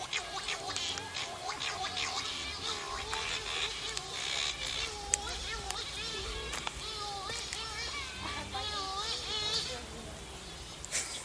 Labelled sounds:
Cory's Shearwater (Calonectris borealis)
- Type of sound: call
- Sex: female, male
- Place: Santo Antonio, Azores, Portugal
- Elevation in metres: 0
- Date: 2022-07-19 23:21